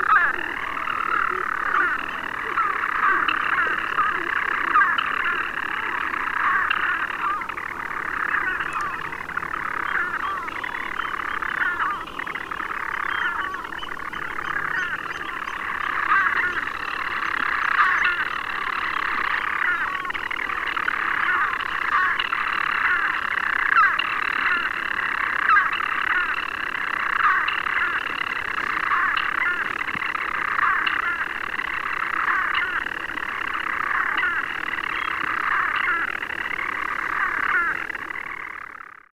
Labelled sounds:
European Storm Petrel (Hydrobates pelagicus)
- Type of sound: song